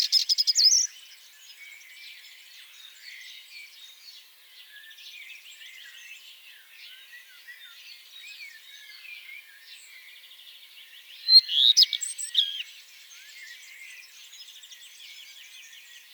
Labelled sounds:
Common Redstart (Phoenicurus phoenicurus)
- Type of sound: song